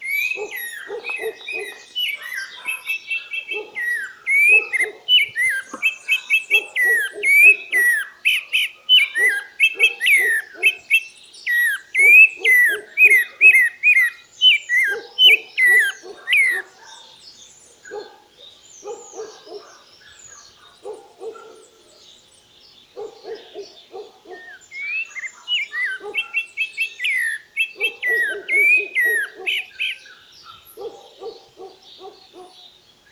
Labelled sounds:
Rufous-bellied Thrush (Turdus rufiventris)
- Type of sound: song